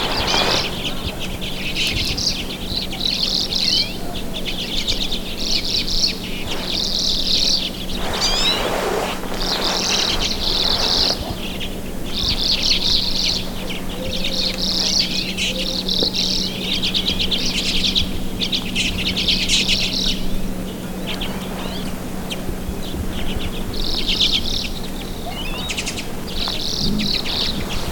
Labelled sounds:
Common Redpoll (Acanthis flammea)
- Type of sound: call, song
- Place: Boris's House, Whitehorse, Yukon, Yukon Territory, Canada
- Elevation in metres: 700
- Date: 2018-03-17 09:47
- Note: Numerous common redpolls recorded at and near seed feeders. Habitat: mixed forest of lodgepole pine and white fir. Equipment: Sony PCM-M10 recorder and a Sennheiser ME67 microphone. Edits: trimmed and normalized to -3 dB